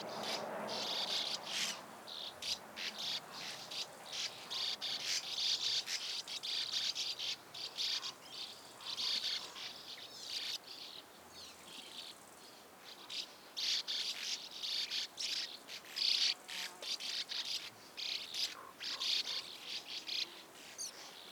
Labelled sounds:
Sand Martin (Riparia riparia)